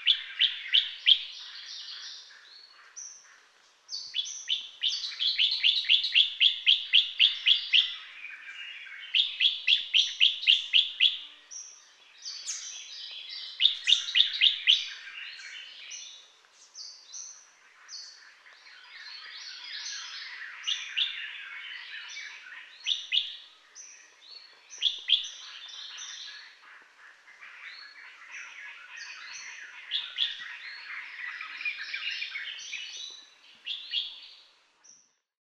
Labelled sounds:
Brown-headed Apalis (Apalis alticola)
- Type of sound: song